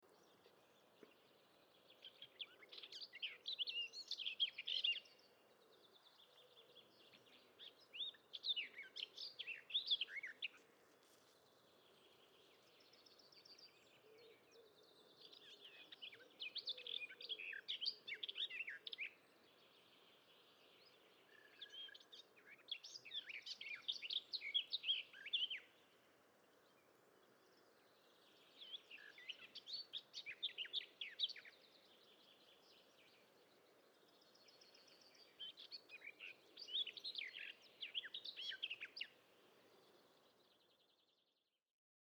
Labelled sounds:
Garden Warbler (Sylvia borin)
- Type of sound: song
- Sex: male
- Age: adult
- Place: Helgøya, Ringsaker, Hedmark, Norway
- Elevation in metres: 280
- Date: 2021-05-27 08:44